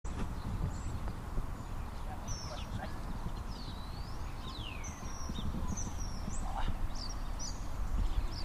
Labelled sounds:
Common Kingfisher (Alcedo atthis)
- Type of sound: alarm call, call
- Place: parque del alamillo, sevilla, andalucía, Spain
- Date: 2014-11-10